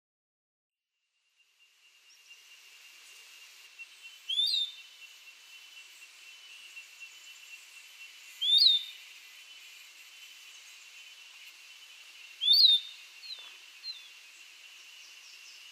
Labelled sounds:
Piratic Flycatcher (Legatus leucophaius)
- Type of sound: call, song
- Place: Reserva Natural la Lucia, Vereda la Montaña, el Totumo, Ibagué, Tolima, Colombia
- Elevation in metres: 1300
- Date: 2017-06-05 10:08